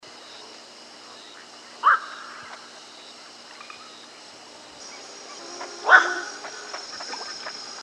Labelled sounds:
Black-crowned Night Heron (Nycticorax nycticorax)
- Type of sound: flight call
- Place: Rio Pixaim, Poconé, Mato Grosso, Brazil
- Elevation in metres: 115
- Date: 2004-07-07 18:15
- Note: DCB 476-5k